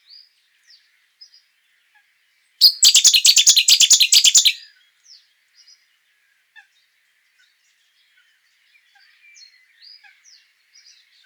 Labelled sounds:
Cetti's Warbler (Cettia cetti)
- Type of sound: song